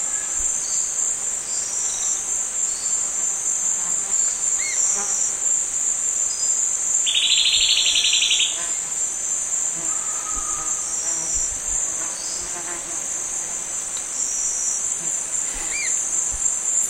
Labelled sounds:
Guianan Woodcreeper (Lepidocolaptes albolineatus)
- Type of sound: song